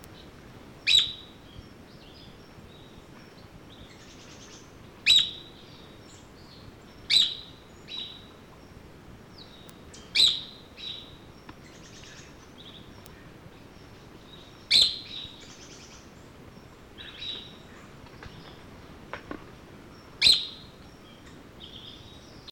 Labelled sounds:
Zeledon's Antbird (Percnostola zeledoni)
- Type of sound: call